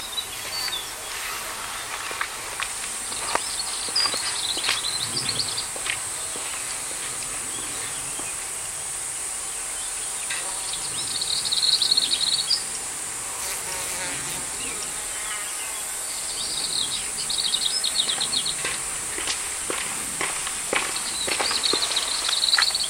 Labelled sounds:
Marmora's Warbler (Curruca sarda)
- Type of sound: song
- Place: Col de Saint-Eustache, Corse-du-Sud, Corse, France
- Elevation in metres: 800
- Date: 2016-07-21 12:00
- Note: Macchia/garigue. Potentially same bird as in XC327968, XC328071